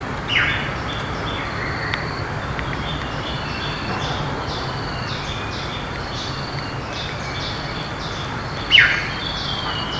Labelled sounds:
Masked Laughingthrush (Pterorhinus perspicillatus)
- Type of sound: call
- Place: Lao Cai, Vietnam
- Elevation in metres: 160
- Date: 2009-04-07 10:00